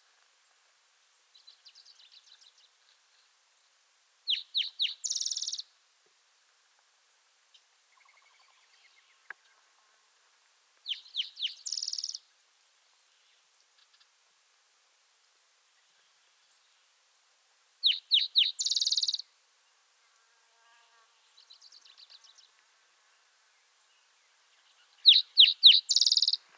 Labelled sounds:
Spotted Towhee (Pipilo maculatus)
- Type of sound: song